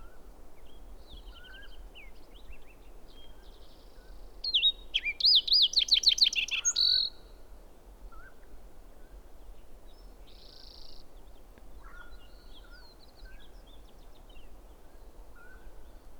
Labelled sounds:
Thick-billed Fox Sparrow (Passerella megarhyncha)
- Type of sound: song